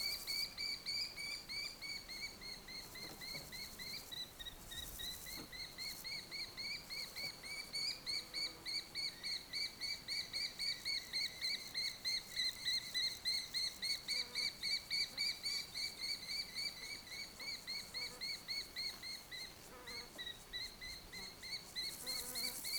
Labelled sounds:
Common Kestrel (Falco tinnunculus)
- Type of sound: begging call